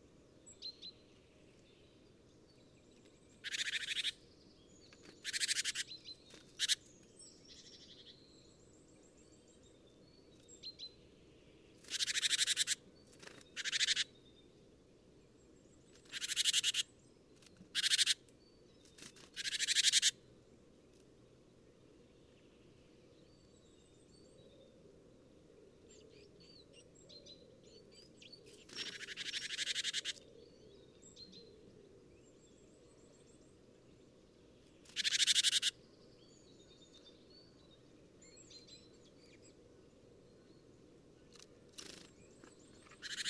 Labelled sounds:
Great Tit (Parus major)